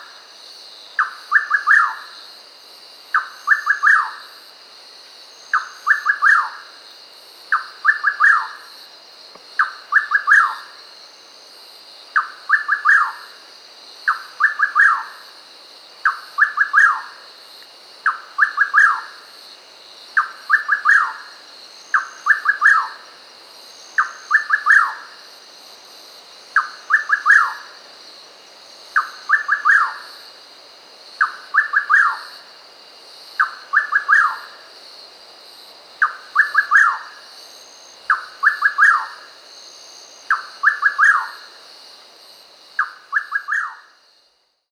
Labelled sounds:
Rufous Nightjar (Antrostomus rufus)
- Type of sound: song